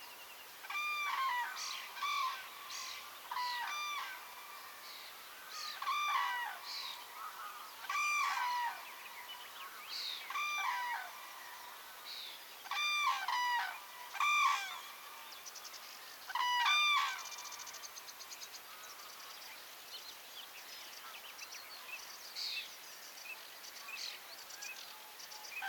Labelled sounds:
Common Crane (Grus grus)